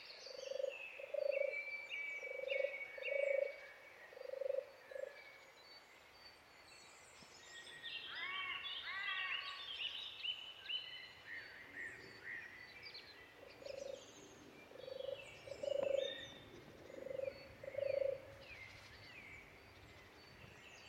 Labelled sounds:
European Turtle Dove (Streptopelia turtur)
- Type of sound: song
- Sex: male
- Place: Great Britain, Surrey, England, United Kingdom
- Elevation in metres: 100
- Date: 2020-05-08 08:05